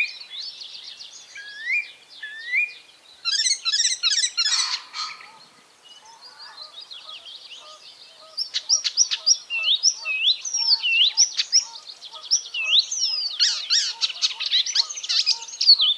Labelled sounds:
Icterine Warbler (Hippolais icterina)
- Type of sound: song